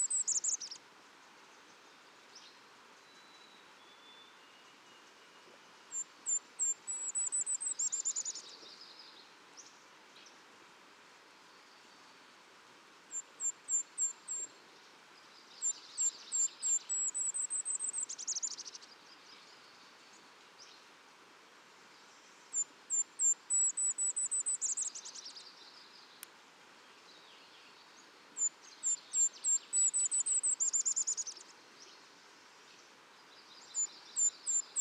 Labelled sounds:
Golden-crowned Kinglet (Regulus satrapa)
- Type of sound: song